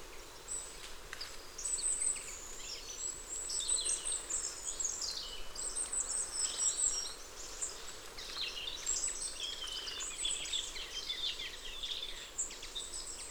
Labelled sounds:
Common Linnet (Linaria cannabina)
- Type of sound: song